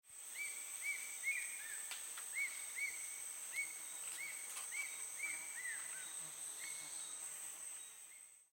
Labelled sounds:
Ornate Hawk-Eagle (Spizaetus ornatus)
- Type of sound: flight call
- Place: Tupana lodge, Amazonas, Brazil
- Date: 2009-07-12